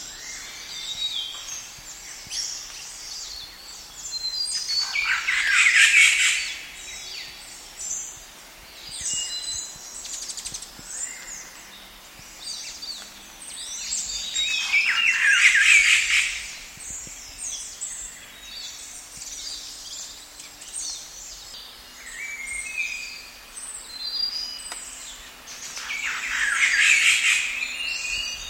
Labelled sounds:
Malia (Malia grata)
- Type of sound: song
- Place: Lore Utara, Poso, Sulawesi Tengah, Indonesia
- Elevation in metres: 1500
- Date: 2015-10-20 08:30